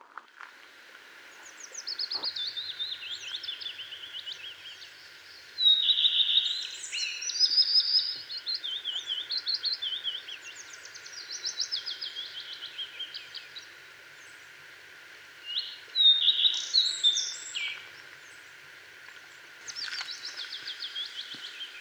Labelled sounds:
Common Redstart (Phoenicurus phoenicurus)
- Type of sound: song
- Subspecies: phoenicurus
- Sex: male
- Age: adult
- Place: Otervika, Tromsø, Troms og Finnmark, Norway
- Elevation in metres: 200
- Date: 2023-06-09 04:00
- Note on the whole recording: Unusual in birch forest close to the shoreline